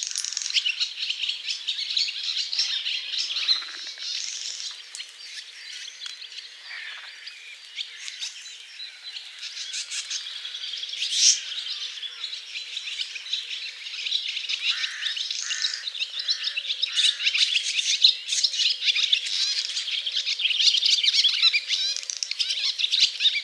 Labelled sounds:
Barn Swallow (Hirundo rustica)